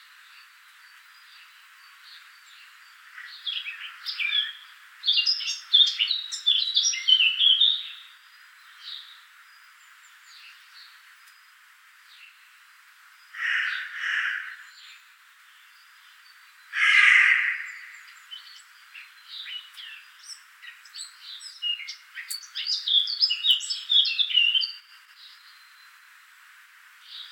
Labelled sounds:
Eurasian Blackcap (Sylvia atricapilla)
- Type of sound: song